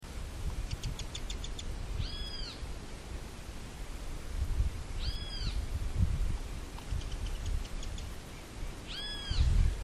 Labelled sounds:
White-crested Tyrannulet (Serpophaga subcristata)
- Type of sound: call
- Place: Trilha da Figueira, Tavares, Rio Grande do Sul, Brazil
- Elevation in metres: 10
- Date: 2011-09-20 17:00